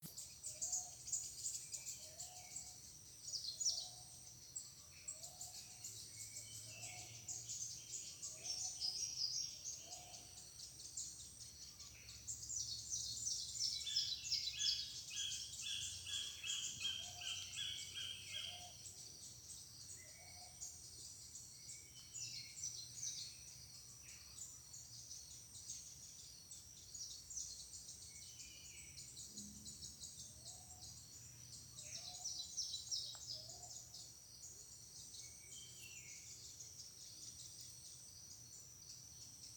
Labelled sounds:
Large-billed Scrubwren (Sericornis magnirostra)
- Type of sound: call
- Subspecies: magnirostra
- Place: Black Mountain Road, Kuranda, Australia
- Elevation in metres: 340
- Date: 2019-12-30 07:08